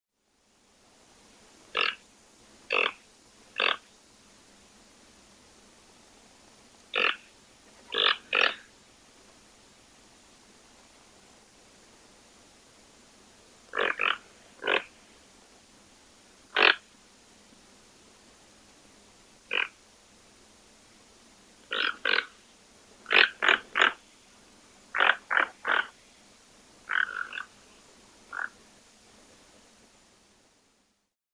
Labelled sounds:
Toco Toucan (Ramphastos toco)
- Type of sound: song
- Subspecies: albogularis
- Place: Serrania de Acambuco, Tartagal, Salta, Argentina